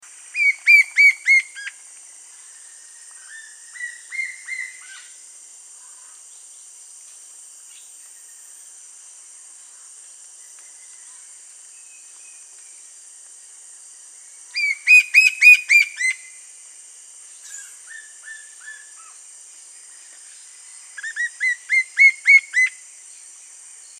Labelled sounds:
Cream-colored Woodpecker (Celeus flavus)
- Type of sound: song
- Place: Brazil Cristalino Jungle Lodge, MT, Brazil
- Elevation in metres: 250
- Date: 2009-10-17 16:00